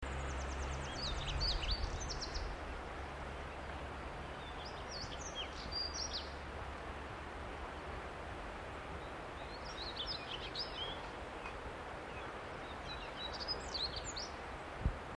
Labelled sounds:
White-throated Redstart (Phoenicurus schisticeps)
- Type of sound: song
- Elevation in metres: 3270
- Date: 2010-05-07 11:00